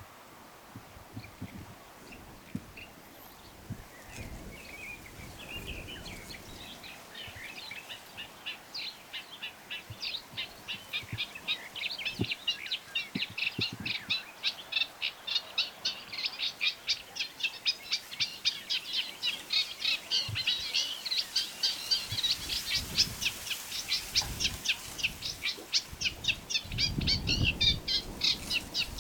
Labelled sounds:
Eurasian Reed Warbler (Acrocephalus scirpaceus)
- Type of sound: song